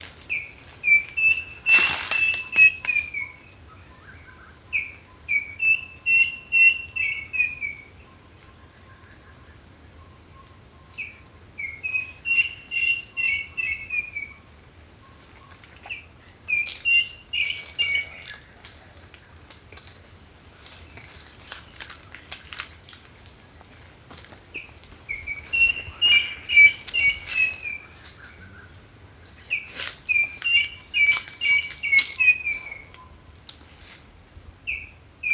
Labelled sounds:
Blue-breasted Kingfisher (Halcyon malimbica)
- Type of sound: song
- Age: adult
- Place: Minziro, Missenyi, Kagera Region, Tanzania
- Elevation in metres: 1200
- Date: 2021-07-29 15:30